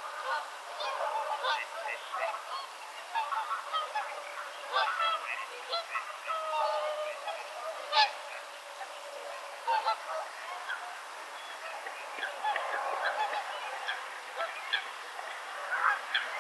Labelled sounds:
Whooper Swan (Cygnus cygnus)